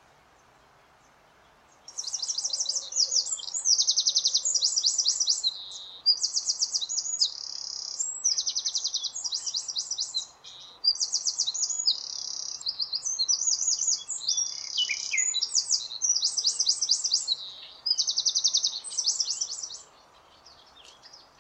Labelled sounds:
Eurasian Wren (Troglodytes troglodytes)
- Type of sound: song